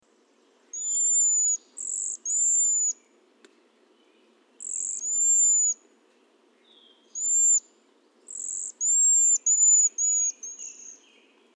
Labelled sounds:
Cedar Waxwing (Bombycilla cedrorum)
- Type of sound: call
- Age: adult
- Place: Brookline, Hillsborough County, New Hampshire, United States
- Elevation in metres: 70
- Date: 2019-06-28 16:00